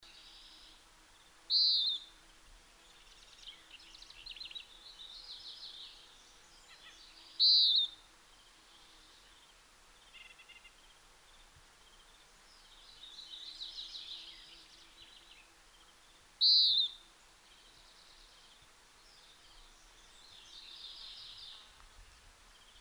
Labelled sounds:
Western Wood Pewee (Contopus sordidulus)
- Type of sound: song
- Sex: male
- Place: Turkey Creek, Chiricahua Mtns, Cochise Co., Arizona, United States
- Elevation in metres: 1900
- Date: 2017-05-28 06:59
- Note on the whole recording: Daytime song. Singing from an oak snag, 15m above ground in open, grassy pine-oak woodland